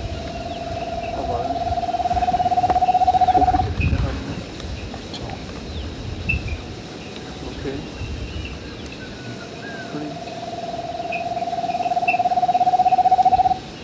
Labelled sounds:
Undulated Antpitta (Grallaria squamigera)
- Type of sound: song